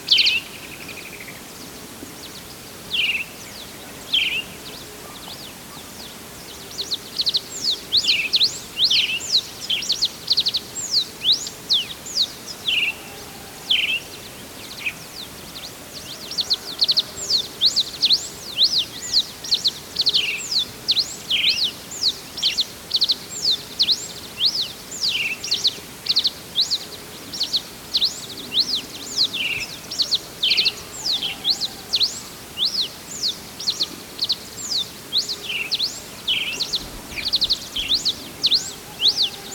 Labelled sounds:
Ringed Warbling Finch (Microspingus torquatus)
- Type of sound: song